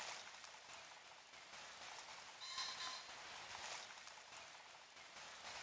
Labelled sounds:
Common Pheasant (Phasianus colchicus)
- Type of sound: call
- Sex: male
- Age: adult
- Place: Els Caçadors, Olivella, Catalunya, Spain
- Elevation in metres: 240
- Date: 2021-05-18 20:24